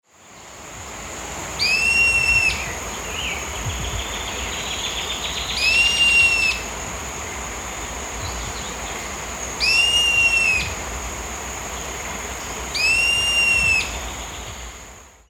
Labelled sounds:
Rusty-margined Flycatcher (Myiozetetes cayanensis)
- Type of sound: call
- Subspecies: hellmayri
- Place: Esmeraldas: Playa de Oro, village and vicinity, Río Santiago, Ecuador
- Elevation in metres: 60